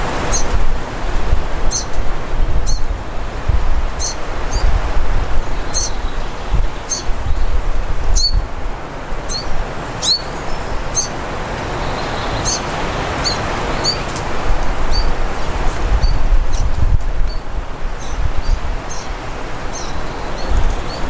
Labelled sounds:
Common Chiffchaff (Phylloscopus collybita)
- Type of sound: begging call, wind
- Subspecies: collybita
- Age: juvenile
- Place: Plouha, Côtes-d'Armor, Bretagne, France
- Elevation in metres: 100
- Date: 2020-05-31 15:30